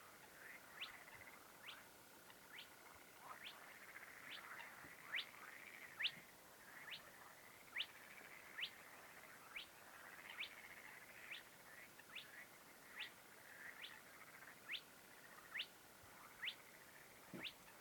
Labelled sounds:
Spotted Crake (Porzana porzana)
- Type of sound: song